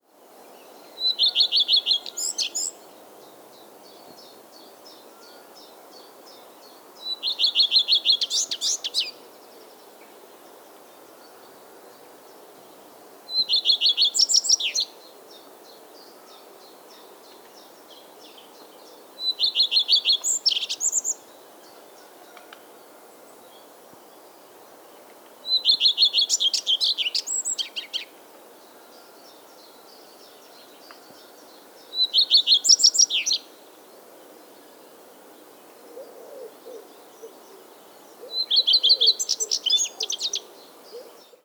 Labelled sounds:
Common Redstart (Phoenicurus phoenicurus)
- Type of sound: song
- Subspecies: phoenicurus
- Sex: male
- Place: Steedje, Zerkegem, Belgium
- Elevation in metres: 10
- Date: 2015-04-21 09:47